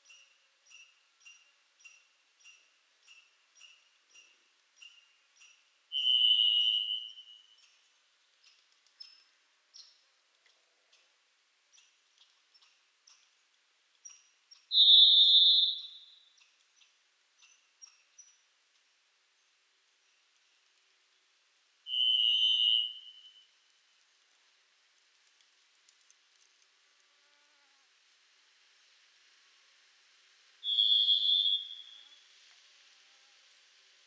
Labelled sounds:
Varied Thrush (Ixoreus naevius)
- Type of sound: song